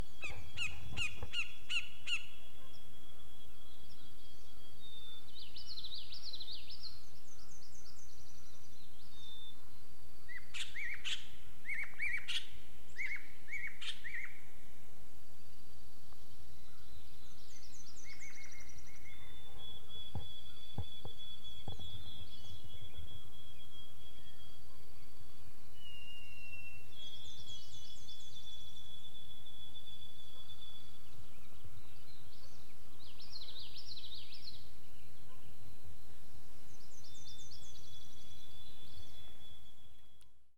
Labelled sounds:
Canada Jay (Perisoreus canadensis)
- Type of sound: song
- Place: Little River Road, after turn, Canada
- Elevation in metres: 30
- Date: 2020-06-05 05:27
- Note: Short calls, did not linger